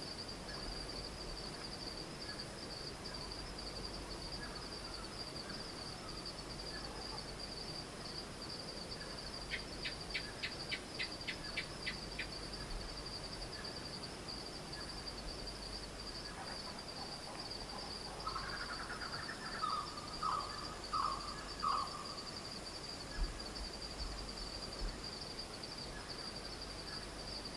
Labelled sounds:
Blue-winged Kookaburra (Dacelo leachii)